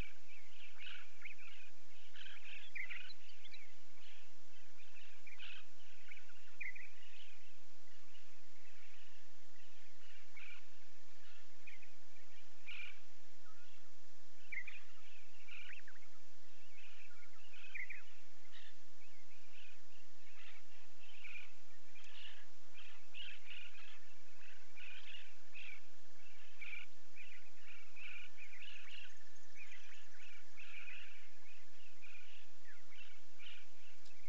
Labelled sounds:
Princess Parrot (Polytelis alexandrae)